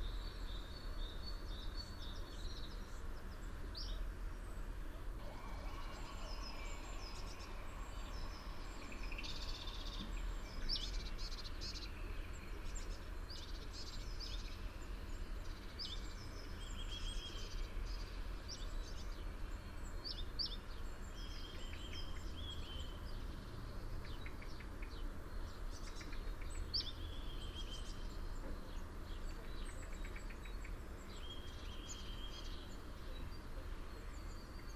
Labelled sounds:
Great Tit (Parus major)
- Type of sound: call